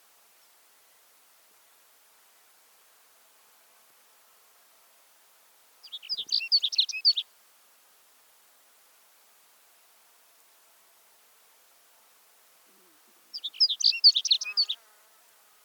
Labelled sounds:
Bell's Sparrow (Artemisiospiza belli)
- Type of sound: song